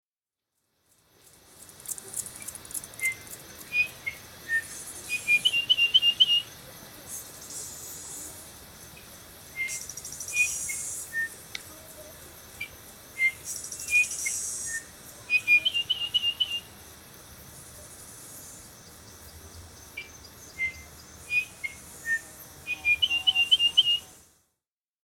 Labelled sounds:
Tawny-crowned Honeyeater (Gliciphila melanops)
- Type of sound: song
- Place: Bulli Tops, New South Wales, Australia
- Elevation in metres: 380
- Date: 2012-08-23 08:00